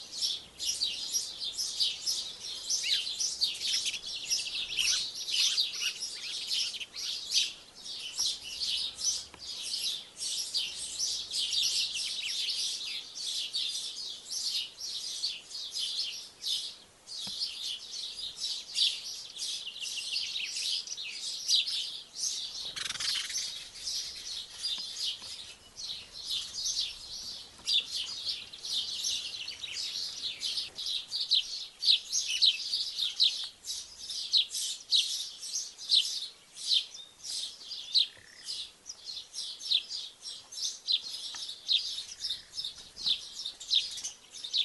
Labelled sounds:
House Sparrow (Passer domesticus)